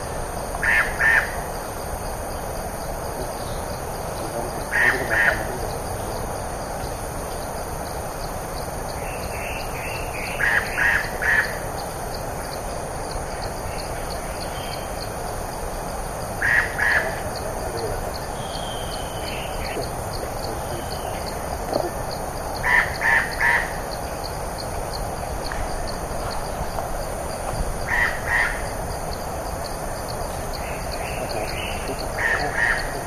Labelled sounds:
White-bellied Treepie (Dendrocitta leucogastra)
- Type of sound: call
- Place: Pariyaram, Thrissur, Kerala, India
- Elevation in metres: 340
- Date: 2015-09-06 09:30